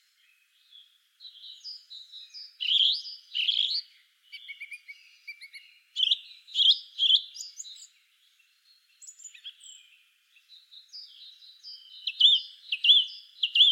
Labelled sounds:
Song Thrush (Turdus philomelos)
- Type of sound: song